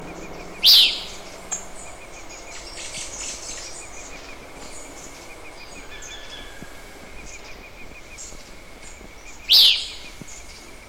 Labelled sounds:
Mountain Elaenia (Elaenia frantzii)
- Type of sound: call
- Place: Colonia Tovar area, Aragua, Venezuela
- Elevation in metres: 1800
- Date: 1997-03-01 07:00
- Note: ID certainty 100%. (Archiv. tape 53 side B track 5 seq. A)